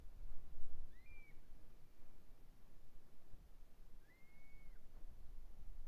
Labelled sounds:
Bonelli's Eagle (Aquila fasciata)
- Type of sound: flight call
- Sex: female
- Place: Priorat (near La Figuera), Tarragona, Catalunya, Spain
- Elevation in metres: 600
- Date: 2020-02-01 16:00
- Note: No edited